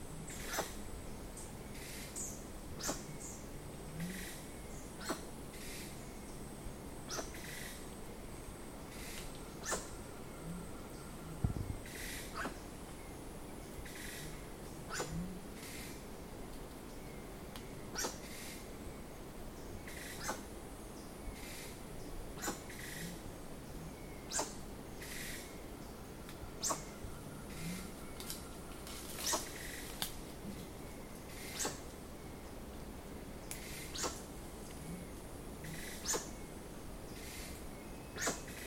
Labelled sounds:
Sira Curassow (Pauxi koepckeae)
- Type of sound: call
- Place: Cerros del Sira, Peru
- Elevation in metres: 1115
- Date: 2015-03-11 09:30